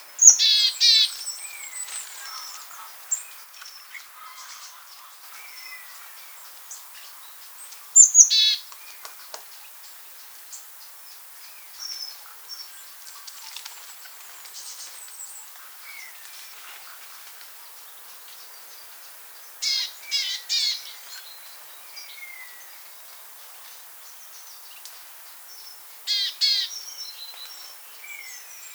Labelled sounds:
Willow Tit (Poecile montanus)
- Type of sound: call
- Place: Zellsee Süd, Weilheim-Schongau (near Wessobrunn), Oberbayern, Bayern, Germany
- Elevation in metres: 600
- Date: 2023-09-03 07:58